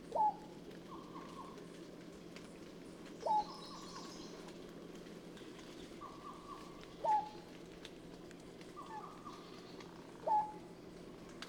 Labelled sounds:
Rufous-headed Ground Roller (Atelornis crossleyi)
- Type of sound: song